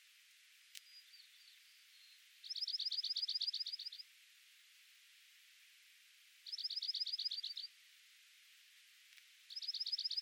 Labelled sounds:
Dark-eyed Junco (Junco hyemalis)
- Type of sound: song